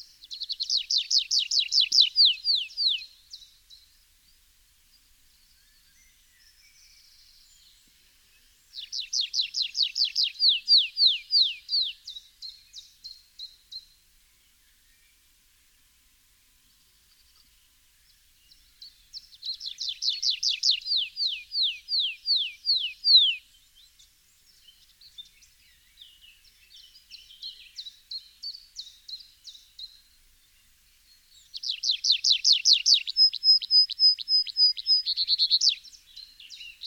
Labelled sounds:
Tree Pipit (Anthus trivialis)
- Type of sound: song